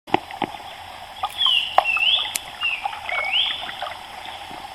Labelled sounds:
Varzea Schiffornis (Schiffornis major)
- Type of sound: song
- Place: Peru Tahuayo Lodge, Loreto, Peru
- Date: 2002-08-17